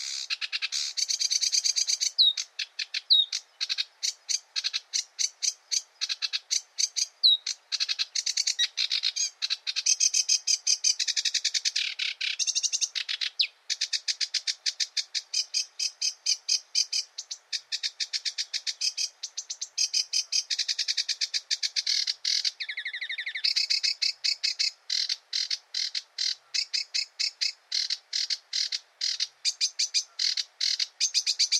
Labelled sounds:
Sedge Warbler (Acrocephalus schoenobaenus)
- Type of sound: song